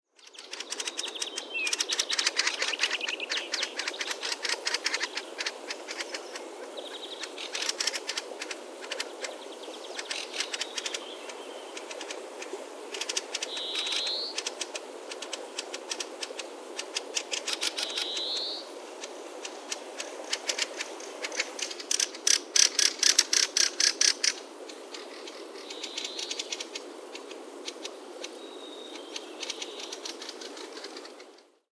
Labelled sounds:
Fieldfare (Turdus pilaris)
- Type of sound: call
- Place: Kesuvallen, Berg Municipality, Jämtlands län, Sweden
- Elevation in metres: 800
- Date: 2022-06-01 16:30